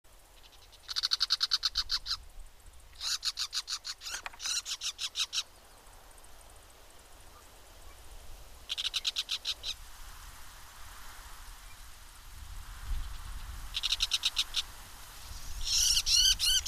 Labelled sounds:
Woodchat Shrike (Lanius senator)
- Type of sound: begging call
- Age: juvenile
- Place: bollullos par del condado, huelva, andalucía, Spain
- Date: 2016-06-25